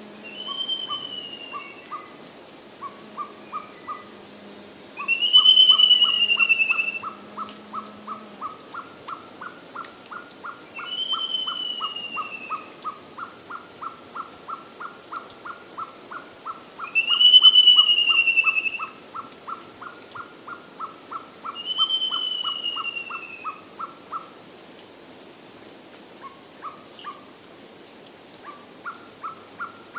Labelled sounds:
Slaty-crowned Antpitta (Grallaricula nana)